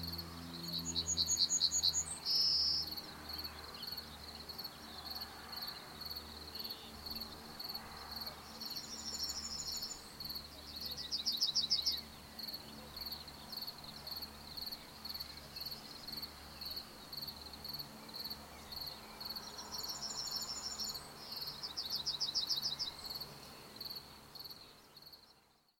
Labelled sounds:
Yellowhammer (Emberiza citrinella)
- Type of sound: song